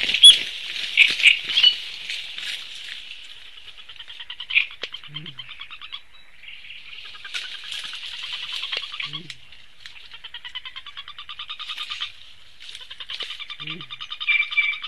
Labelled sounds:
Eurasian Bittern (Botaurus stellaris)
- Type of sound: alarm call